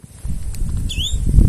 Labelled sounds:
Spotted Redshank (Tringa erythropus)
- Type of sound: alarm call, flight call
- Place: Delta del Ebre - L ' Embut, Spain
- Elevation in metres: 0
- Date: 2023-03-11 11:30